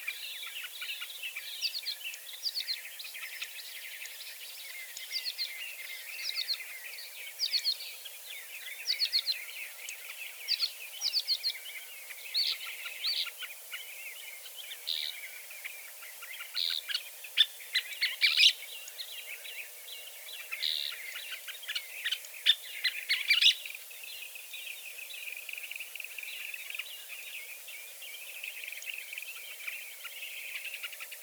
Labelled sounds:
Scissor-tailed Flycatcher (Tyrannus forficatus)
- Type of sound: song